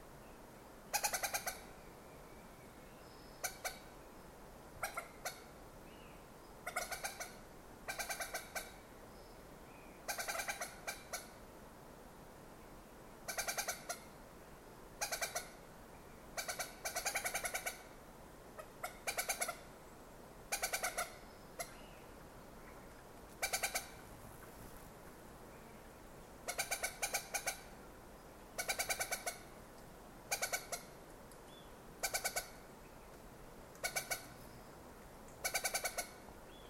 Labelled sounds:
Chestnut-throated Huet-huet (Pteroptochos castaneus)
- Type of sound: call